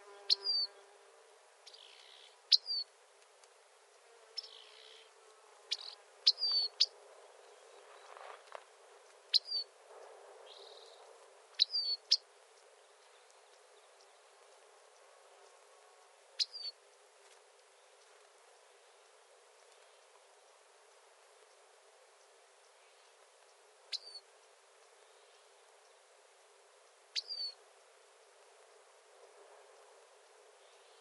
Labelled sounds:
Rock Wren (Salpinctes obsoletus)
- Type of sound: call